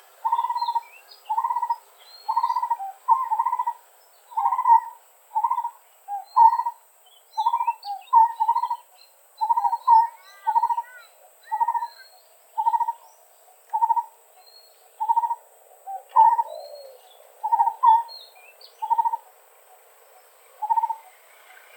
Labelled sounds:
Lineated Barbet (Psilopogon lineatus)
- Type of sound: call, song
- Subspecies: hodgsoni
- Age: adult
- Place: Ko Kret (near Tambon Ko Kret), Amphoe Pak Kret, Chang Wat Nonthaburi, Thailand
- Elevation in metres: 0
- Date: 2024-01-18 15:44